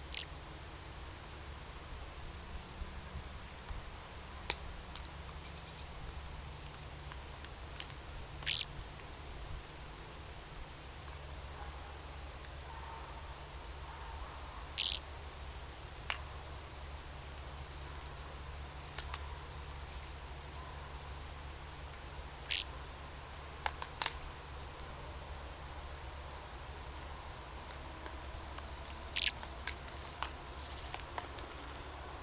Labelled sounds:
Bohemian Waxwing (Bombycilla garrulus)
- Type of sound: song